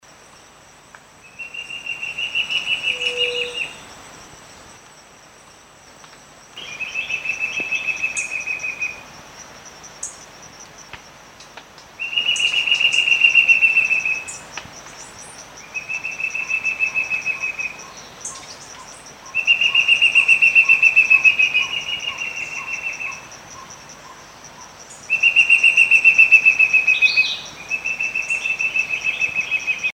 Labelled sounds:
Western Fire-eye (Pyriglena maura)
- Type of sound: song
- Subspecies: pacifica
- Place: Ayampe, Manabi, Ecuador
- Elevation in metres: 220
- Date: 1998-04-12 00:00